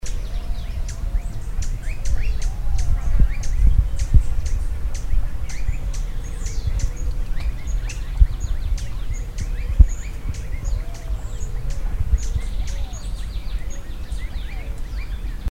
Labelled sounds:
Rufous-tailed Hummingbird (Amazilia tzacatl)
- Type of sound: call
- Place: Albania (Guajira), Colombia
- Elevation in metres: 400
- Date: 2005-07-12 08:00